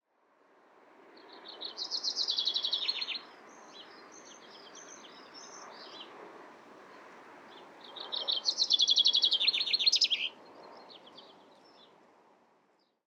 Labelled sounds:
Common Chaffinch (Fringilla coelebs)
- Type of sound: song
- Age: adult
- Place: Daviaud - Marais Lys, France
- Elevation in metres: 0
- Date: 2023-04-22 12:54